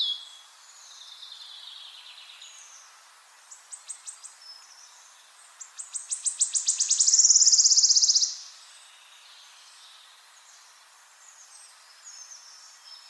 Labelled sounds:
Wood Warbler (Phylloscopus sibilatrix)